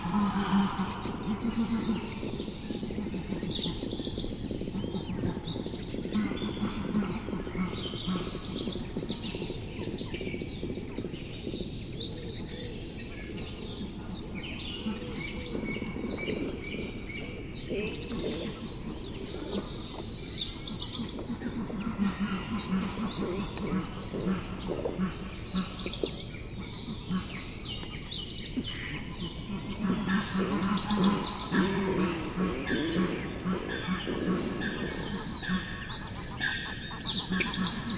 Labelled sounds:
Water Rail (Rallus aquaticus)
- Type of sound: call, song
- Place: Häcklebergsviken, Trögden, Uppsala län, Sweden
- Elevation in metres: 0
- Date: 2018-04-13 04:00
- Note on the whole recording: Various entertaining screams ("sharming"), grunts and groans. Initially a low pitched drumming sound that might also come from the Rail, heard more clearly in XC410817